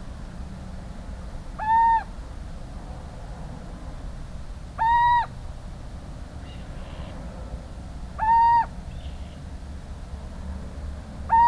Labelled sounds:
Little Owl (Athene noctua)